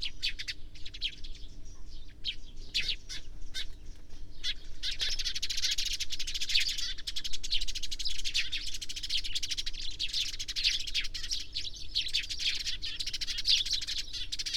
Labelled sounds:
Eurasian Tree Sparrow (Passer montanus)
- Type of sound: call